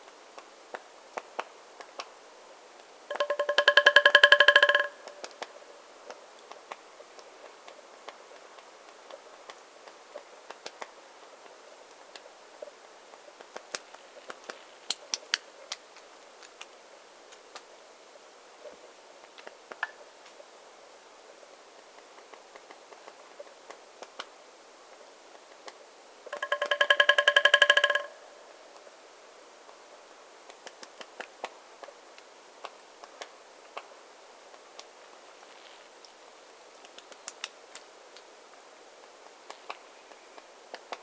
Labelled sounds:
American Three-toed Woodpecker (Picoides dorsalis)